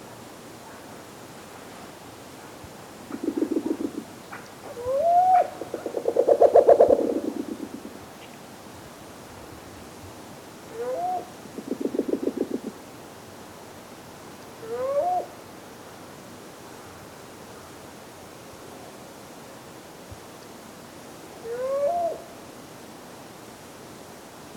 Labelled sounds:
Tawny-browed Owl (Pulsatrix koeniswaldiana)